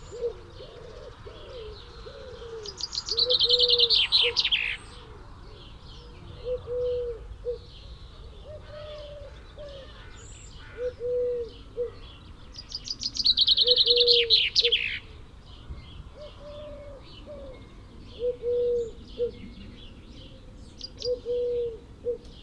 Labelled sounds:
Common Chaffinch (Fringilla coelebs)
- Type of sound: song